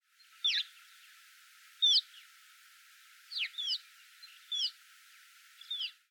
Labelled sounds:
Cape Sparrow (Passer melanurus)
- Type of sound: call
- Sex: male
- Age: adult
- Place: Moqhaka Local Municipality, Northern Free State, Free State, South Africa
- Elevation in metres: 1300
- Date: 2020-07-04 11:00
- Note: Slightly different call to what I normally hear. Noise reduced